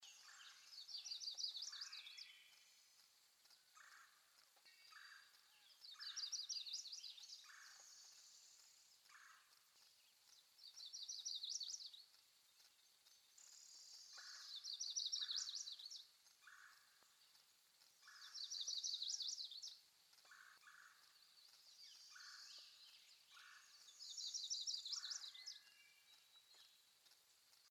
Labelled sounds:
Myrtle Warbler (Setophaga coronata)
- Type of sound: song
- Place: Hill Higher State Forest, Harmony Township (near Panama), Chautauqua County, New York, United States
- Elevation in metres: 500
- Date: 2019-05-16 09:30
- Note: Intervals shortened, High Pass Filter Used, Amplified 5db